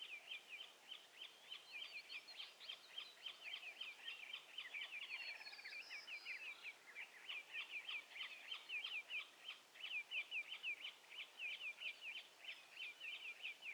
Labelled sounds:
Semipalmated Plover (Charadrius semipalmatus)